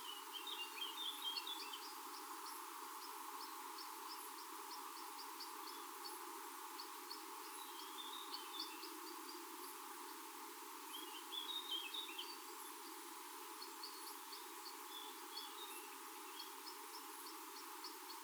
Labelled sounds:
Common Blackbird (Turdus merula)